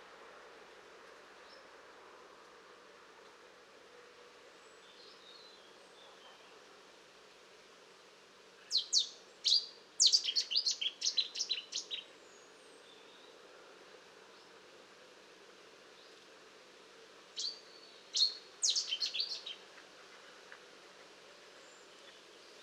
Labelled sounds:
Cetti's Warbler (Cettia cetti)
- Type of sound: song